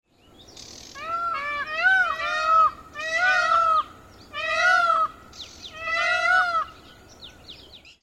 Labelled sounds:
Indian Peafowl (Pavo cristatus)
- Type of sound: call
- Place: Jawaharlal Nehru University, New Delhi, India
- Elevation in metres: 330
- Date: 2008-03-14 07:15
- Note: This recording has two peafowls perched on a same tree calling simultaneously